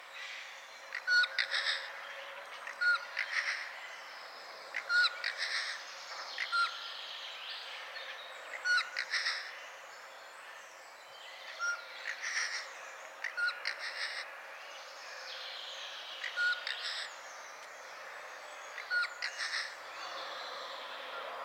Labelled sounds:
Eurasian Jay (Garrulus glandarius)
- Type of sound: different interaction calls
- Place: Chassey, Côte-d'Or, Bourgogne-Franche-Comté, France
- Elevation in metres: 340
- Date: 2023-03-22 09:00
- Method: in the hand